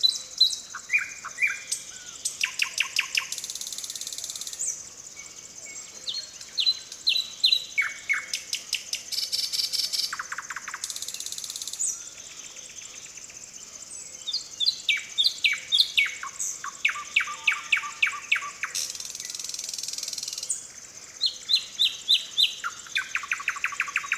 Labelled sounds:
Thrush Nightingale (Luscinia luscinia)
- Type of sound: song